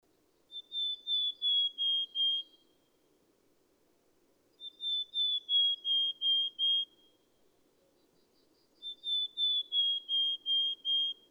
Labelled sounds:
Willow Tit (Poecile montanus)
- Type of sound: song
- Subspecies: baicalensis
- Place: Chuluut Gol, Mongolia
- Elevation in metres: 2230
- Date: 2013-05-24 05:01